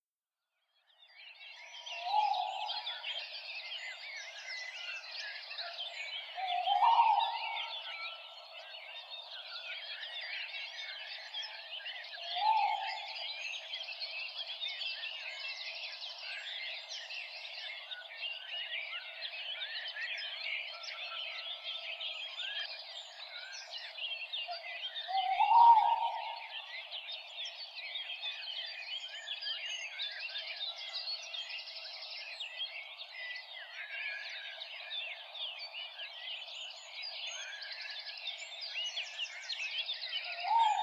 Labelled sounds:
Tawny Owl (Strix aluco)
- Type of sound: call, song
- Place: Albé, Bas-Rhin, Alsace, France
- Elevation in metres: 420
- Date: 2016-05-07 05:41